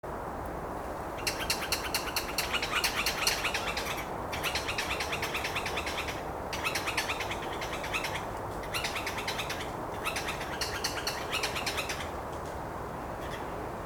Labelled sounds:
White-backed Woodpecker (Dendrocopos leucotos)
- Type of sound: call
- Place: Cheboksary, gorod Cheboksary, Республика Чувашская - Чувашия, Russian Federation
- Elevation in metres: 190
- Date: 2014-07-10 13:00